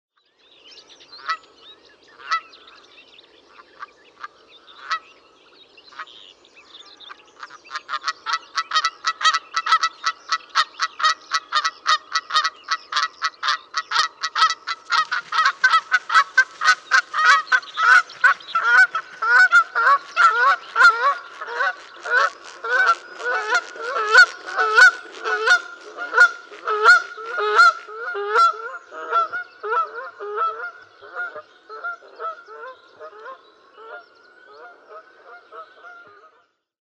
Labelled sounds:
Canada Goose (Branta canadensis)
- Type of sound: call
- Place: Mechels Broek, Mechelen, Antwerpen, Belgium
- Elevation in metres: 0
- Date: 2020-04-26 08:00
- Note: Calls of two birds, first on the ground then taking off